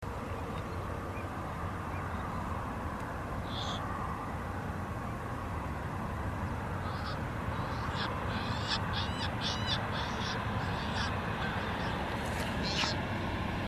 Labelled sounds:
Audouin's Gull (Ichthyaetus audouinii)
- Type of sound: call
- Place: Ludo (Quinta do Lago near Almancil), Loulé, Faro, Portugal
- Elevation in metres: 0
- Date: 2019-08-20 18:29